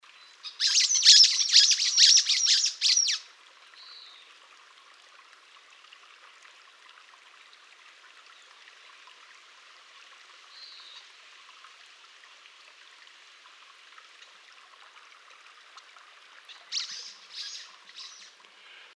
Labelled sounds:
Sulphur-bellied Flycatcher (Myiodynastes luteiventris)
- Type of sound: call
- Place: Cave Creek Canyon, Main Fork, Chiricahua Mountains, Cochise County, Arizona, United States
- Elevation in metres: 1500
- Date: 2015-06-18 05:33
- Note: interaction call of two birds in flight; Individual/Pair No 3 recorded today